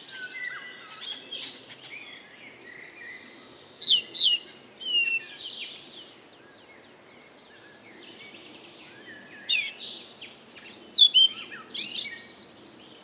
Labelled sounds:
Collared Flycatcher (Ficedula albicollis)
- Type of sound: song